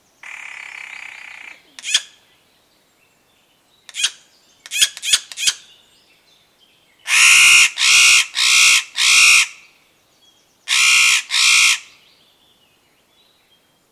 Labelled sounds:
Spotted Nutcracker (Nucifraga caryocatactes)
- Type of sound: call